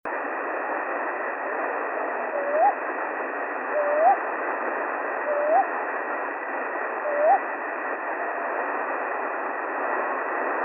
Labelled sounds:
Hume's Hawk-Owl (Ninox obscura)
- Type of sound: song
- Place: Lamia Bay, Kalipur, North and Middle Andaman, Andaman and Nicobar Islands, India
- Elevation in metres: 20
- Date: 2014-12-27 17:45
- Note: Possibly same bird as XC213824. One of three birds around habitation & arable land near forest edge. Recording filtered to remove excessive hiss